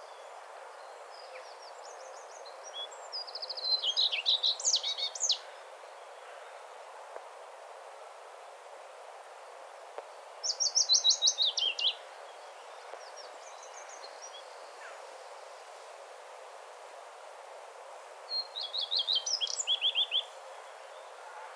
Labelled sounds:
Common Redstart (Phoenicurus phoenicurus)
- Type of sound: song